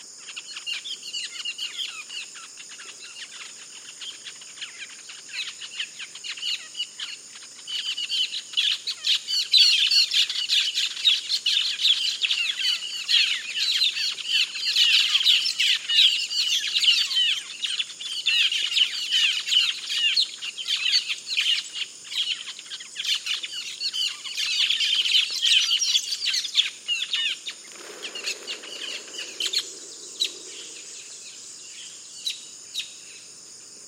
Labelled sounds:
Metallic Starling (Aplonis metallica)
- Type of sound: call
- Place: Obi, South Halmahera Regency, North Maluku, Indonesia
- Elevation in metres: 40
- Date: 2017-07-17 10:30